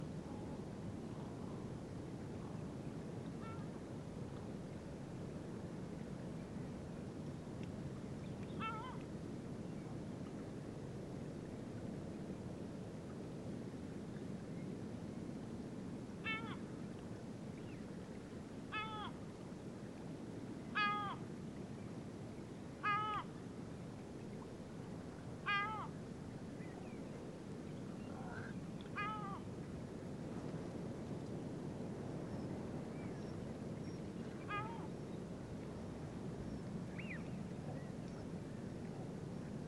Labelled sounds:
Lesser Black-backed Gull (Larus fuscus)
- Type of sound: flight call
- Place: Ballyvoge, Cork, County Cork, Ireland
- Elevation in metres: 50
- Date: 2022-02-13 08:00